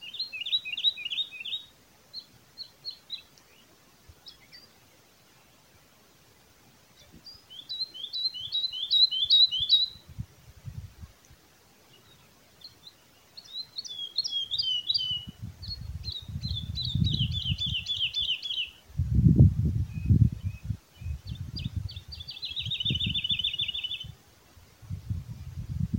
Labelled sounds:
Woodlark (Lullula arborea)
- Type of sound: song